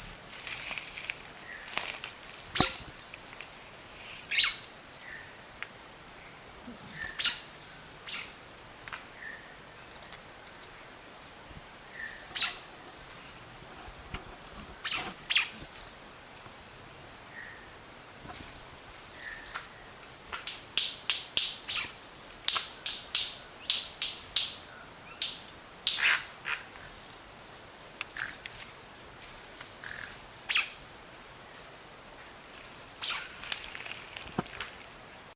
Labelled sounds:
White-bearded Manakin (Manacus manacus)